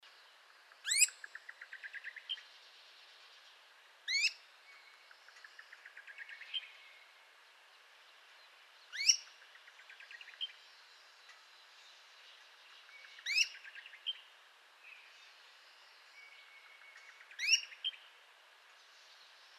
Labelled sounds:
Nutting's Flycatcher (Myiarchus nuttingi)
- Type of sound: dawn song
- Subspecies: inquietus
- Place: Presa Chiculi, Rio Yaqui, Sonora, Mexico
- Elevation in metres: 40
- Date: 2018-05-09 04:59
- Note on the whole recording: not seen; another off to the side; from inside short, leafless TDF; first of three recordings of this individual